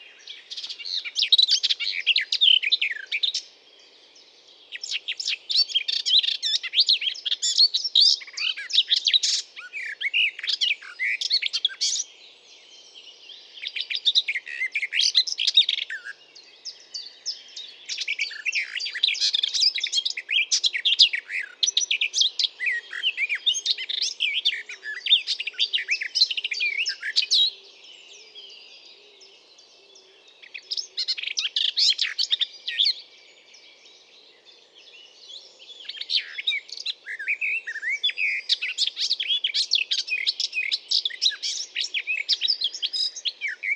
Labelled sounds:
Garden Warbler (Sylvia borin)
- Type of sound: song
- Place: Ville-d'Avray, Hauts-de-Seine, Île-de-France, France
- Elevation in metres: 130
- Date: 2020-04-22 07:00